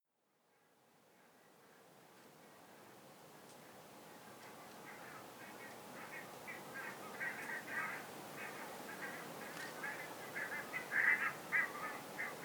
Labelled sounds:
Barnacle Goose (Branta leucopsis)
- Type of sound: flight call
- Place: Ida Gerhard, Netherlands
- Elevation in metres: 10
- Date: 2021-03-20 01:03